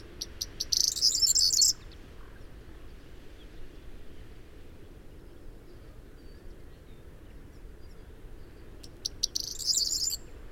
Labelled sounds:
Corn Bunting (Emberiza calandra)
- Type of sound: song